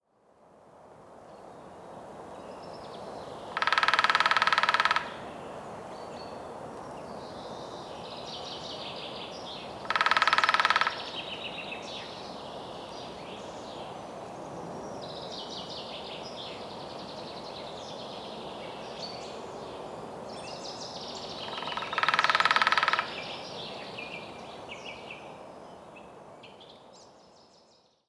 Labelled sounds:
Lesser Spotted Woodpecker (Dryobates minor)
- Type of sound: drumming
- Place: Vartiokylänlahti, Helsinki, Uusimaa, Finland
- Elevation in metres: 0
- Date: 2020-04-08 08:30